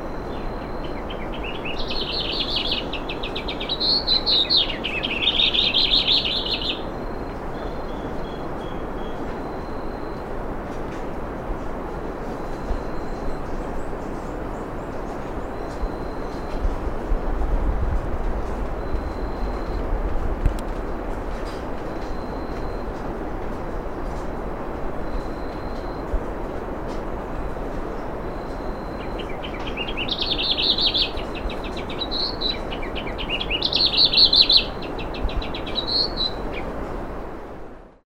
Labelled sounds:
Two-banded Warbler (Myiothlypis bivittata)
- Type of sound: Song